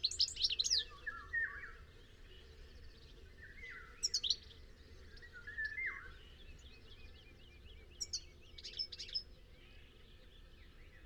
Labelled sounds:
European Goldfinch (Carduelis carduelis)
- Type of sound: song